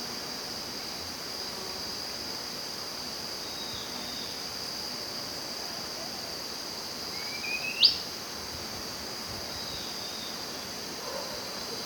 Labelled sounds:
Peruvian Tyrannulet (Zimmerius viridiflavus)
- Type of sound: song